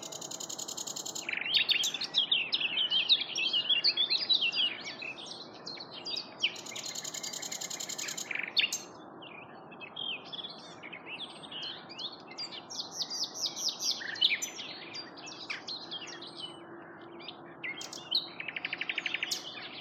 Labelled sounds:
Common Nightingale (Luscinia megarhynchos)
- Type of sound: song